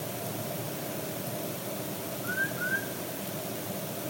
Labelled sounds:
Eurasian Curlew (Numenius arquata)
- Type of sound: nocturnal flight call
- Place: Home, Highland Council, Scotland, United Kingdom
- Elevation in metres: 70
- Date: 2020-05-08 02:00